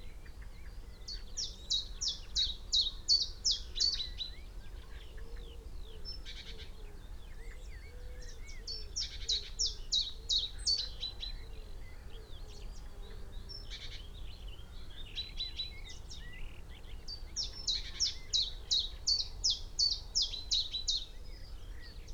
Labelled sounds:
Common Chiffchaff (Phylloscopus collybita)
- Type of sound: song